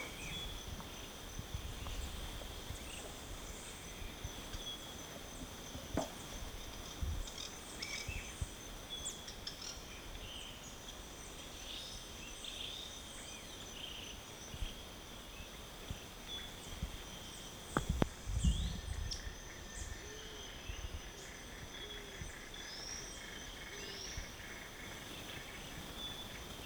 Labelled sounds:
Fiery-capped Manakin (Machaeropterus pyrocephalus)
- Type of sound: call
- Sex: male
- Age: adult
- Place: Quebrada Mishquiyacu, Moyobamba, San Martin, Peru
- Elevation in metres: 1100
- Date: 2022-11-12 06:30